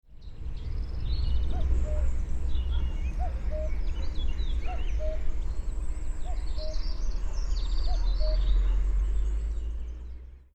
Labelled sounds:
Common Cuckoo (Cuculus canorus)
- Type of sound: song
- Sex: male
- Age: adult
- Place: Lagoa de Caque, Castro de Rei, Lugo, Galicia, Spain
- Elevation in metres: 420
- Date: 2023-05-01 09:00